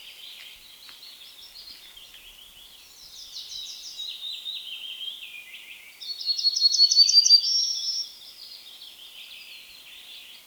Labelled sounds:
Yellowhammer (Emberiza citrinella)
- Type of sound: song